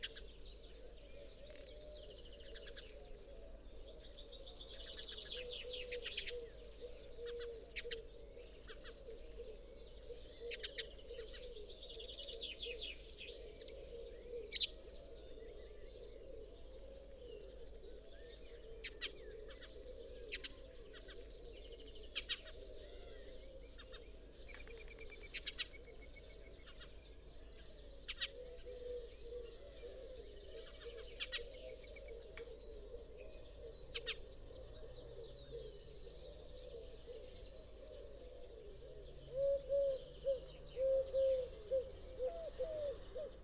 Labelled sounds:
Eurasian Tree Sparrow (Passer montanus)
- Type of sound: call
- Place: Ryedale District (near Helperthorpe), North Yorkshire, England, United Kingdom
- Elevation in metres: 80
- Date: 2017-03-24 04:45